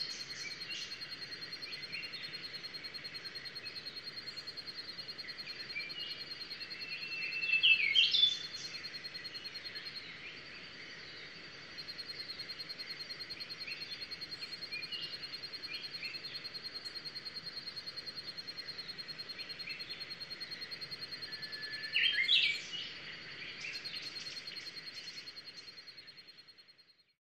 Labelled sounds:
Fiji Bush Warbler (Horornis ruficapilla)
- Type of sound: song